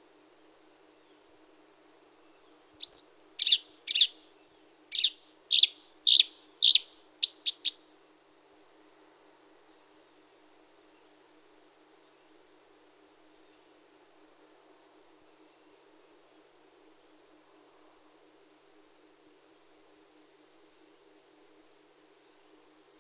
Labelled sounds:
Marsh Warbler (Acrocephalus palustris)
- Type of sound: song